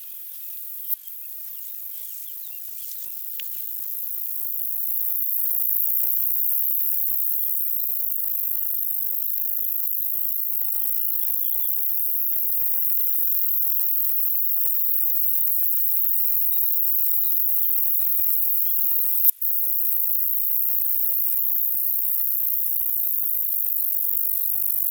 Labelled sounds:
Large Saw-tailed Bush-cricket (Polysarcus denticauda)
- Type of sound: calling song
- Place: Arrondissement de Briançon (near Abriès-Ristolas), Hautes-Alpes, Provence-Alpes-Côte d'Azur, France
- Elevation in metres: 1800
- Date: 2022-07-16 12:00